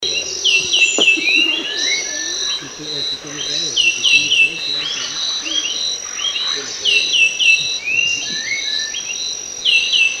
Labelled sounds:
White-breasted Wood Wren (Henicorhina leucosticta)
- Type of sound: call
- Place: La Tirimbina Biological Station, La Virgen de Sarapiqui, Heredia, Costa Rica
- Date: 2009-04-03 5:42